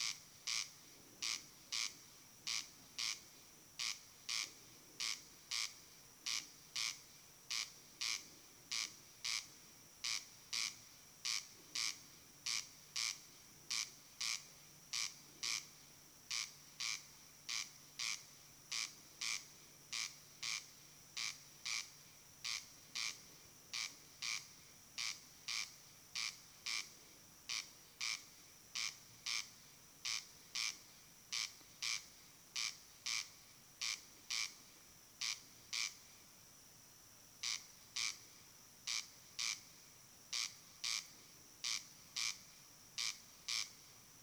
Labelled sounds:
Corn Crake (Crex crex)
- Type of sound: call